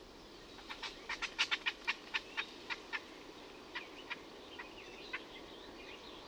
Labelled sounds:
Fieldfare (Turdus pilaris)
- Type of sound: call
- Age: juvenile
- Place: Tähtvere Parish, Tartu maakond, Estonia
- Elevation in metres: 30
- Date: 2020-07-04 21:00